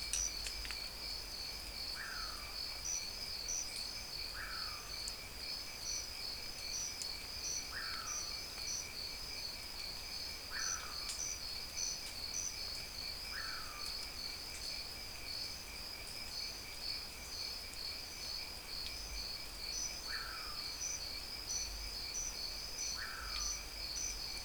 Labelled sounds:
Ocellated Poorwill (Nyctiphrynus ocellatus)
- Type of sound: song